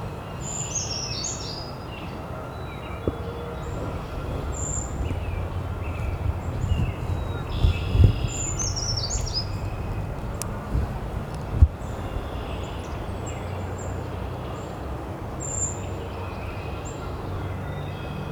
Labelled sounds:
Brown Creeper (Certhia americana)